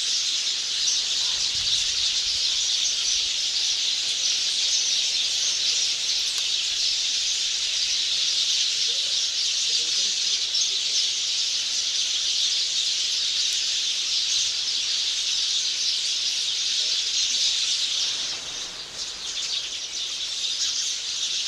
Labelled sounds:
House Sparrow (Passer domesticus)
- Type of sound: call